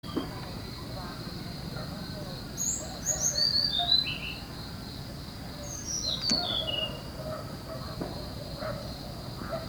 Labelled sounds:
Tickell's Blue Flycatcher (Cyornis tickelliae)
- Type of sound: song
- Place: Lăk, Đắk Lắk, Vietnam
- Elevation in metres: 500
- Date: 2015-01-27 08:30